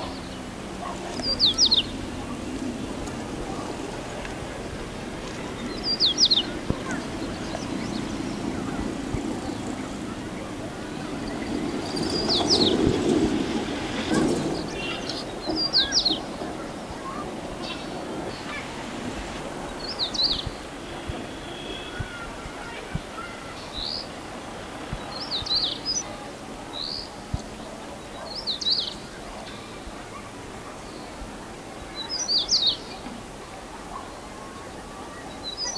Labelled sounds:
Grey Bush Chat (Saxicola ferreus)
- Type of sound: song